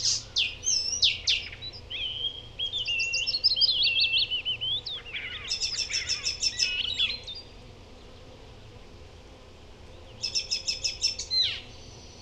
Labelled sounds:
Icterine Warbler (Hippolais icterina)
- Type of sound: song